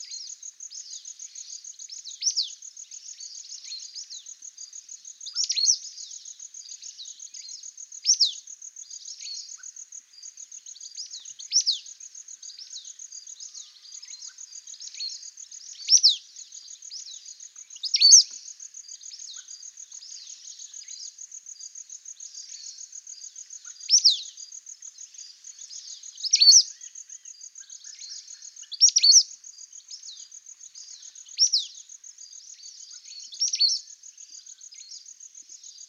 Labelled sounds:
Southern Scrub Flycatcher (Sublegatus modestus)
- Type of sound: dawn song